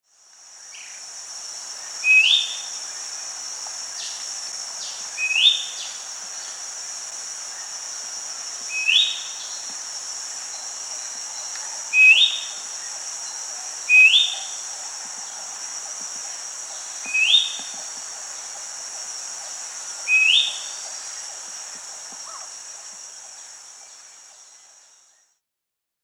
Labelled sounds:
Ferruginous Babbler (Pellorneum bicolor)
- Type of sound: song
- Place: Bole River, Sabah, Borneo, Malaysia